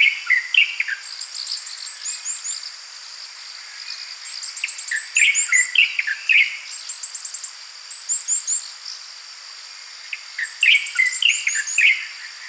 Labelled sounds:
Chestnut-bellied Tit (Sittiparus castaneoventris)
- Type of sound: call